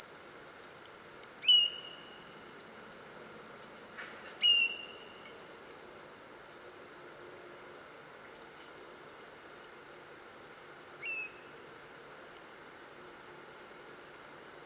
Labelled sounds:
European Golden Plover (Pluvialis apricaria)
- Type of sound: nocturnal flight call
- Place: Bremerhaven, Bremen, Germany
- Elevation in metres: 10
- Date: 2023-11-12 01:00